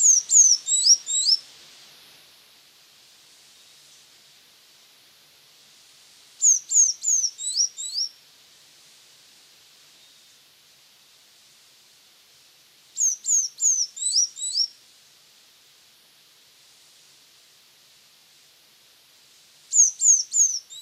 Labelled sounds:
Chestnut-headed Tanager (Thlypopsis pyrrhocoma)